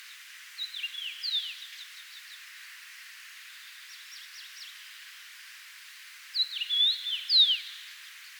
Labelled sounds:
Common Rosefinch (Carpodacus erythrinus)
- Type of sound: song
- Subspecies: grebnitskii
- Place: Baikal Ringing Station, Tankhoy, Irkutsk, Russian Federation
- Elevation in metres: 440
- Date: 2018-06-07 05:21